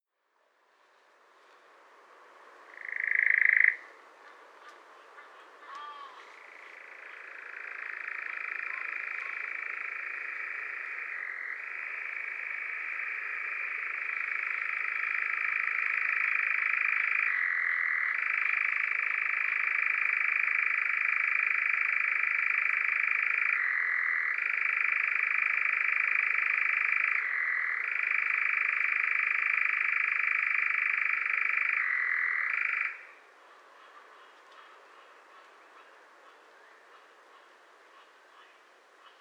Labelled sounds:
European Nightjar (Caprimulgus europaeus)
- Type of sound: song
- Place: Bleekersvallei (near De Koog), Texel, Noord-Holland, Netherlands
- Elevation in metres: 10
- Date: 2021-05-28 23:24